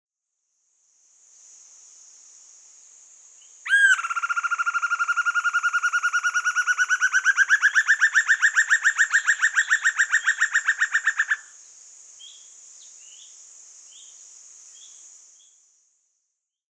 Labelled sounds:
Banded Broadbill (Eurylaimus javanicus)
- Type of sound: song
- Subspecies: pallidus
- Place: Tambon Mu Si, Amphoe Pak Chong, Chang Wat Nakhon Ratchasima, Thailand
- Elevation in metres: 800
- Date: 2016-02-10 13:00